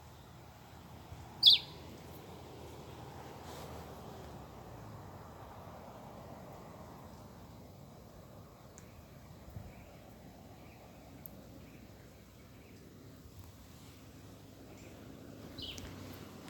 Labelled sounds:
White-gaped Honeyeater (Stomiopera unicolor)
- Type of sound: call
- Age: adult
- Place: Moth Block (Casuarina Coastal Reserve Land Care Group) (near Tiwi), Darwin Municipality, Northern Territory, Australia
- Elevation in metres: 10
- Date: 2022-07-07 16:44
- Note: contact call of foraging pair, first closer bird, second further bird